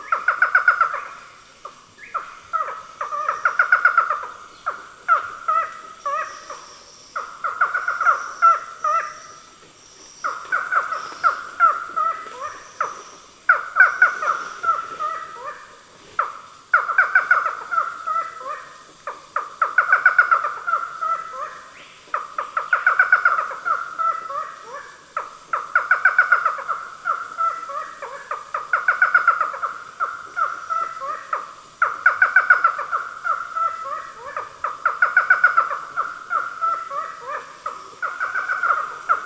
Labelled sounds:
Cryptic Forest Falcon (Micrastur mintoni)
- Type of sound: call